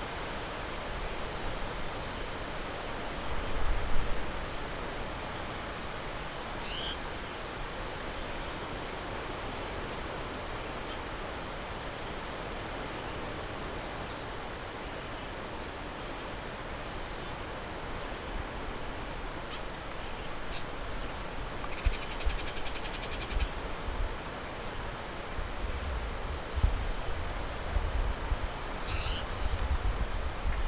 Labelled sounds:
American Redstart (Setophaga ruticilla)
- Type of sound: song